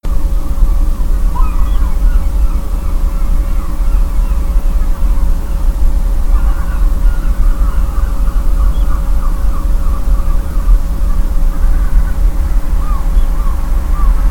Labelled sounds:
Little Ringed Plover (Charadrius dubius)
- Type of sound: nocturnal flight call
- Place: Great Britain, North Yorkshire, England, United Kingdom
- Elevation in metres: 30
- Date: 2021-07-19 02:00